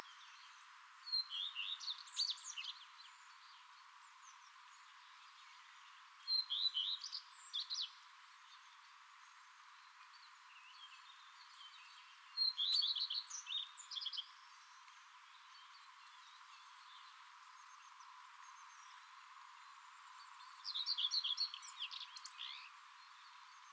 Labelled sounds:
Common Redstart (Phoenicurus phoenicurus)
- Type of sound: song
- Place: Arrondissement de Châtellerault (near Scorbé-Clairvaux), Vienne, Nouvelle-Aquitaine, France
- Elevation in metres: 80
- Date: 2023-04-10 10:30